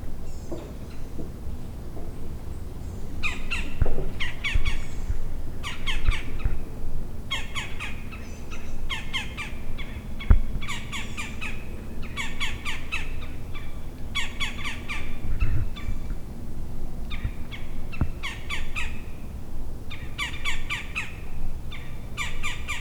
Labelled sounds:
Red-bellied Woodpecker (Melanerpes carolinus)